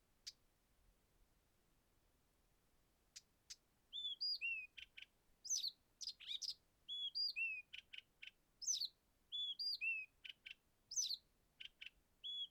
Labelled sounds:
Blyth's Reed Warbler (Acrocephalus dumetorum)
- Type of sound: song